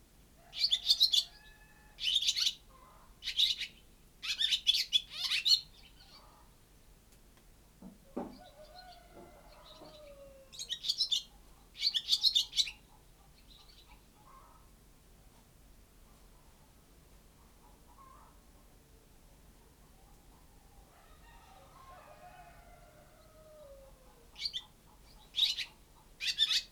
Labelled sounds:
Barn Swallow (Hirundo rustica)
- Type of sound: song